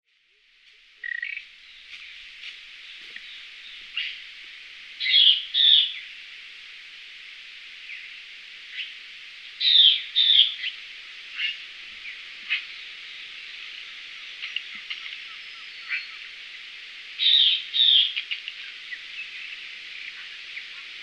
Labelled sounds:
Bertoni's Antbird (Drymophila rubricollis)
- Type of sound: alarm call
- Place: Estrada Sertão do Vovô, Teresópolis, RJ, Brazil
- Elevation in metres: 1100
- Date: 2020-08-30 07:48